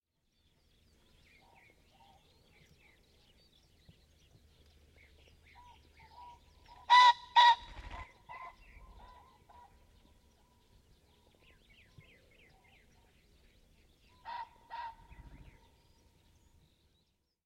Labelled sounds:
Common Pheasant (Phasianus colchicus)
- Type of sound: song
- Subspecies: pallasi
- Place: Muraviovka Park, Russian Federation
- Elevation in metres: 120
- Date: 2016-05-08 05:03